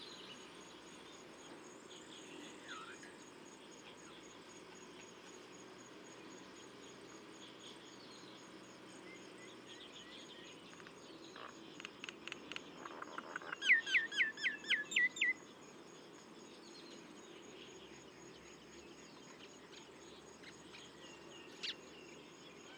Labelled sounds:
Common Myna (Acridotheres tristis)
- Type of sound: call